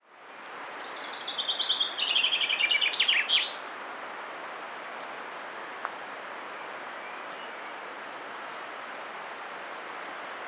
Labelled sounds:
Common Chaffinch (Fringilla coelebs)
- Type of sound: song
- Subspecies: maderensis
- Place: Madeira, Madeira, Portugal
- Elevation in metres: 550
- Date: 2016-05-02 16:40
- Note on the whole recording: Same bird as XC316405 . High-pass filtered (1500Hz, 6dB)